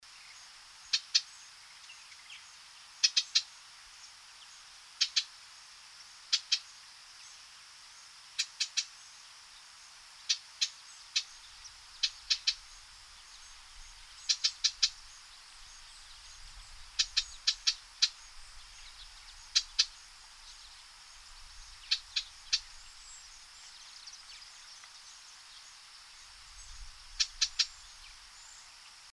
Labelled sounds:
Marsh Wren (Cistothorus palustris)
- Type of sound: call
- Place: Michigan, Metro Beach Metropark, United States
- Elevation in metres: 180
- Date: 2016-08-07 08:30